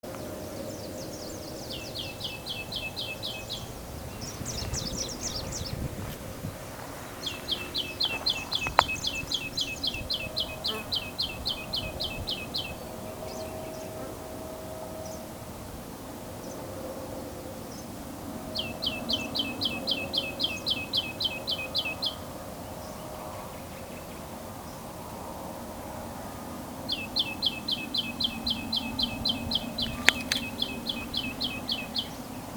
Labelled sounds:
Great Tit (Parus major)
- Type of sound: song
- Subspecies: bokharensis
- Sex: male
- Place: Shieli District, Kyzylorda Province, Kazakhstan
- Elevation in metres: 140
- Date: 2014-05-02 06:30